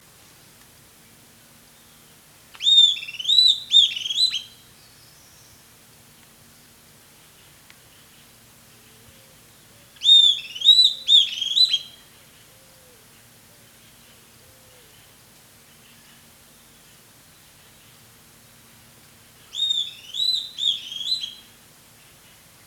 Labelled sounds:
Southern Antpipit (Corythopis delalandi)